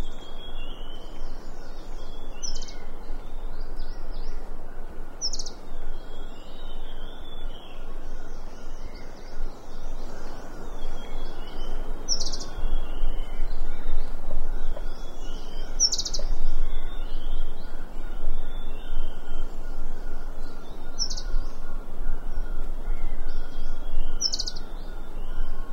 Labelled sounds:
Ultramarine Flycatcher (Ficedula superciliaris)
- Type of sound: song